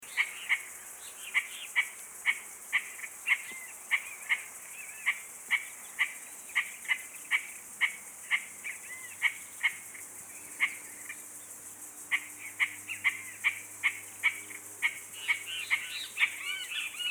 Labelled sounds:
Henna-capped Foliage-gleaner (Clibanornis rectirostris)
- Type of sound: alarm call
- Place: Margem do Rio Turvo, Olímpia, São Paulo, Brazil
- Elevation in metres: 480
- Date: 2018-01-21 11:15